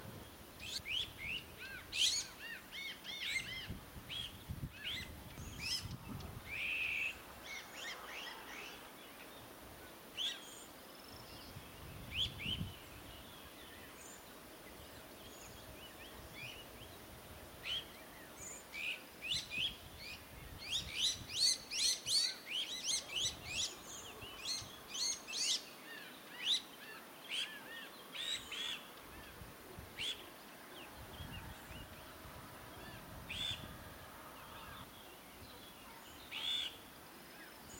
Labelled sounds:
Iberian Magpie (Cyanopica cooki)
- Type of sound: call, song
- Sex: female, male
- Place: Castelo Rodrigo, Figueira de Castelo Rodrigo, Guarda, Portugal
- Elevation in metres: 800
- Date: 2015-06-06 07:00